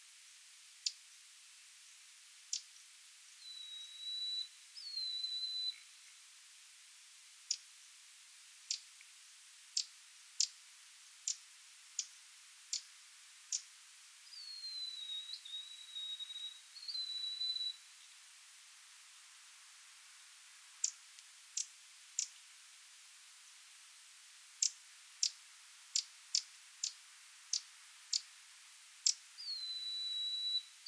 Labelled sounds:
Yellow-bellied Bush Warbler (Horornis acanthizoides)
- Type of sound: call, song
- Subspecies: concolor
- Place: Anmanshan Road, Heping District, Taichung City, Taiwan
- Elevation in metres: 2100
- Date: 2017-03-12 08:00